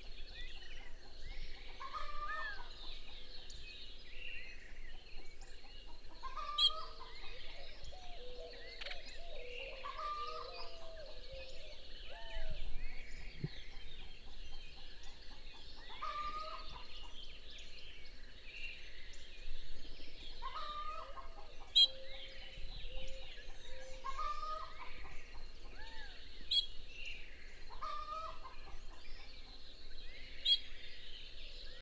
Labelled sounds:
Hooded Oriole (Icterus cucullatus)